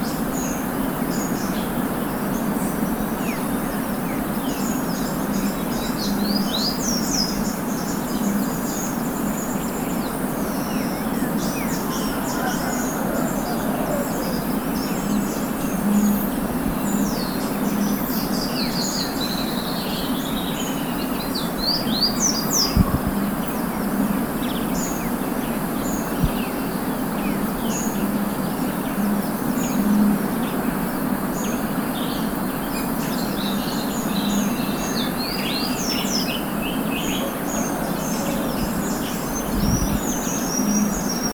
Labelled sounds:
Red-ruffed Fruitcrow (Pyroderus scutatus)
- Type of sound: call